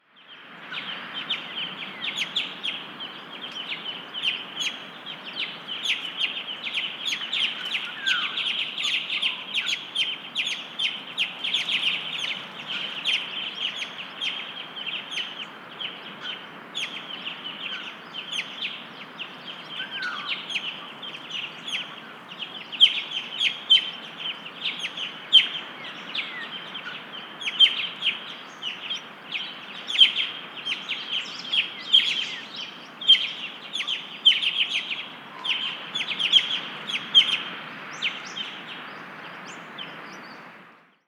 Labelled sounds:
New Holland Honeyeater (Phylidonyris novaehollandiae)
- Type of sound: call
- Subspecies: longirostris
- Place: Cheynes Beach Caravan Park, Western Australia, Australia
- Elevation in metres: 30
- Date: 2017-07-26 07:30